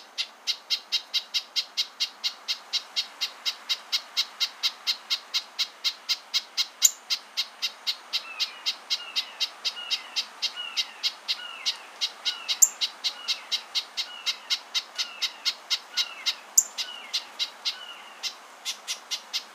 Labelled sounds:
White-eyed Vireo (Vireo griseus)
- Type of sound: alarm call